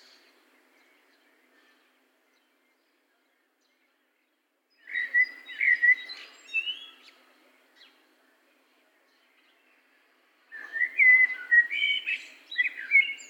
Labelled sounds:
Common Blackbird (Turdus merula)